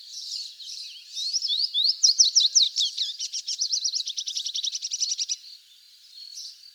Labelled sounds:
Cinnamon-rumped Seedeater (Sporophila torqueola)
- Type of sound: song
- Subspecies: torqueola
- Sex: male
- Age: adult
- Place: Oaxaca, San Augustin Etla, terreno de Golf, Mexico
- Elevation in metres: 1700
- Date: 2023-06-03 06:42